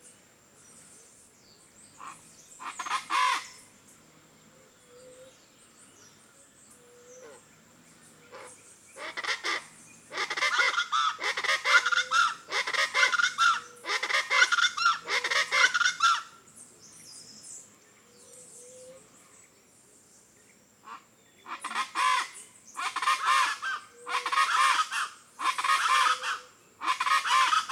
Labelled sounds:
Rufous-vented Chachalaca (Ortalis ruficauda)
- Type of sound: call